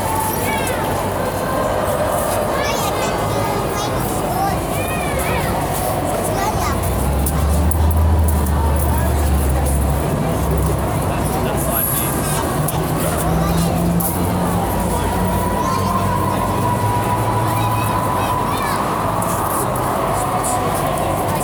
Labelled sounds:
Silver Gull (Chroicocephalus novaehollandiae)
- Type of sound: call